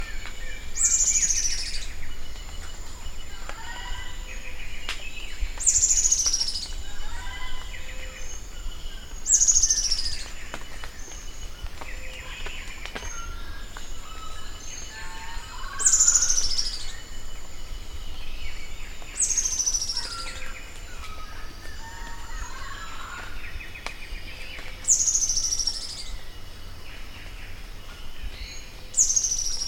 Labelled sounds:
Ornate Stipplethroat (Epinecrophylla ornata)
- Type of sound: song
- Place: Altamira, Pará, Brazil
- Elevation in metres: 110
- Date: 2021-10-28 06:30